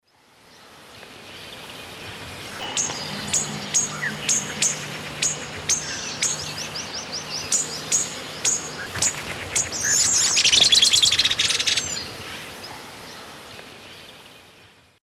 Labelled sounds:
White-headed Brushfinch (Atlapetes albiceps)
- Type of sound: call, duet
- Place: Loja: 12 km N of El Empalme, Ecuador
- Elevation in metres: 850